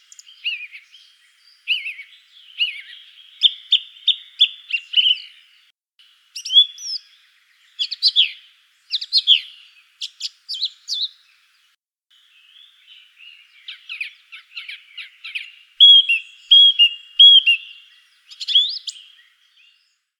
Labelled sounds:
Song Thrush (Turdus philomelos)
- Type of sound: song